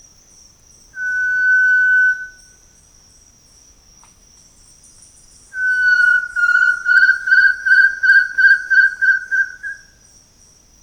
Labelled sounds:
Variegated Tinamou (Crypturellus variegatus)
- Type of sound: song
- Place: Gareno Lodge, 80km east of Tena, Napo, Ecuador
- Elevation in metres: 450
- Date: 2011-10-30 6:30
- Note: Lucky cut, bird was close!